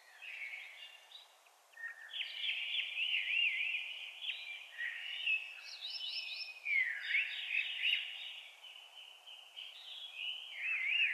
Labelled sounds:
Chinese Blackbird (Turdus mandarinus)